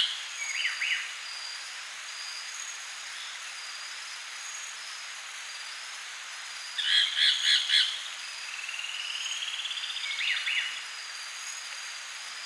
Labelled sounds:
Pernambuco Foliage-gleaner (Automolus lammi)